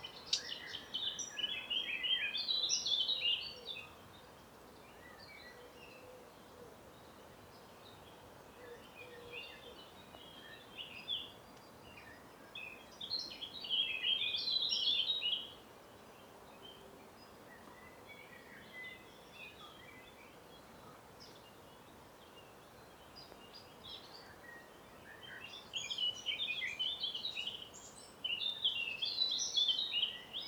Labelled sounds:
Eurasian Blackcap (Sylvia atricapilla)